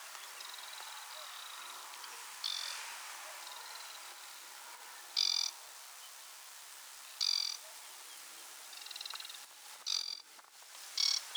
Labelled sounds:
Aquatic Warbler (Acrocephalus paludicola)
- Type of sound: song
- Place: Gmina Trzcianne (near Szorce), Mońki County, Podlaskie Voivodeship, Poland
- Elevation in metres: 100
- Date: 2022-05-14 17:00